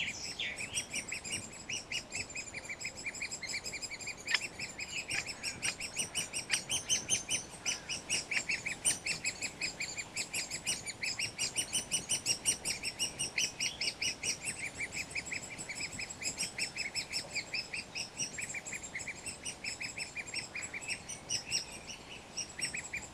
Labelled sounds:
Great Spotted Woodpecker (Dendrocopos major)